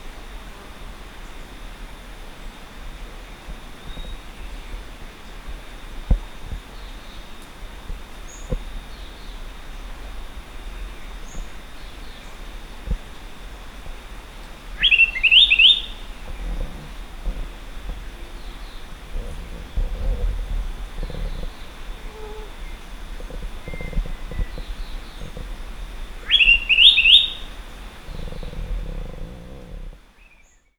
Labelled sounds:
Helmeted Manakin (Antilophia galeata)
- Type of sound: song